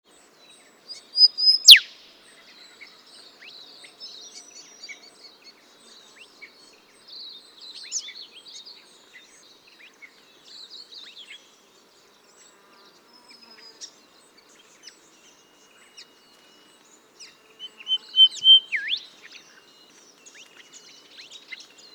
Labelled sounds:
Australian Golden Whistler (Pachycephala pectoralis)
- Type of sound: call, song
- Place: Mountain Valley, Winterbrook Falls Forest Reserve, Tas, Australia
- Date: 2012-01-06 19:02